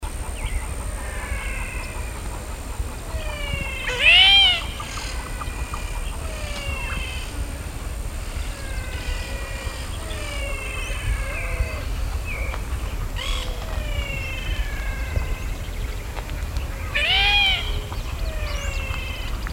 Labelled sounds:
Ringed Teal (Callonetta leucophrys)
- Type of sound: call
- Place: Santiago del Estero: 2.8 km SE Destacamento El Guayacán, PN Copo, Argentina
- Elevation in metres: 176
- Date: 2021-11-13 18:17
- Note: rarely heard call from one of about 5 birds on a pond